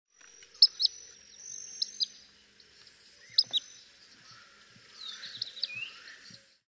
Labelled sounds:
Pied Kingfisher (Ceryle rudis)
- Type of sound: call
- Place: Mopani area, Kruger National Park, Limpopo, South Africa
- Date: 2013-02-09 18:00